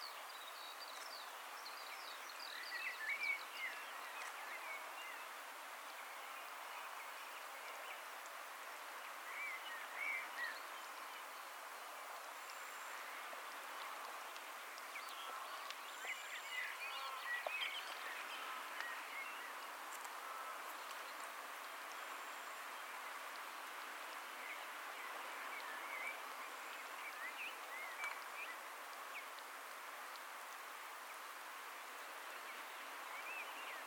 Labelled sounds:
New Zealand Plover (Charadrius obscurus)